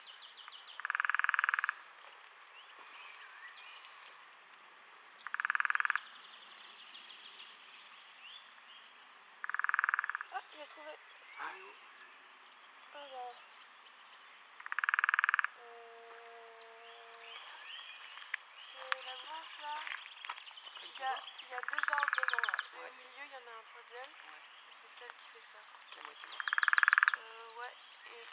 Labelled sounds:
Lesser Spotted Woodpecker (Dryobates minor)
- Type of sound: drumming
- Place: Mézières-en-Brenne, Indre, Centre-Val de Loire, France
- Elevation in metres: 110
- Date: 2021-04-13 09:59